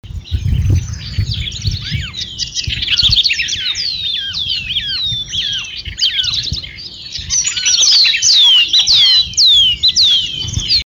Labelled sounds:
Thick-billed Miner (Geositta crassirostris)
- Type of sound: Call
- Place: Lomas de Lachay, Lima, Peru
- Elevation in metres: 500
- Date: 2007-10-07 09:00